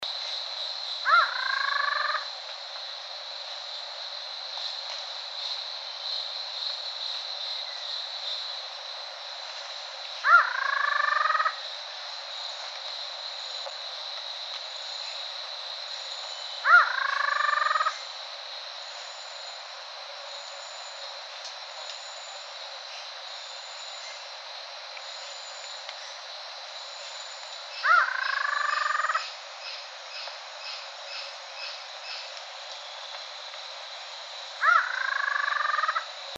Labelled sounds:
Black-crowned Antshrike (Thamnophilus atrinucha)
- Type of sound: call
- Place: RNA El Paujil, Serrania de las Quinchas, Santander, Colombia
- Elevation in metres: 300
- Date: 2007-06-12 08:00
- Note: calls from the male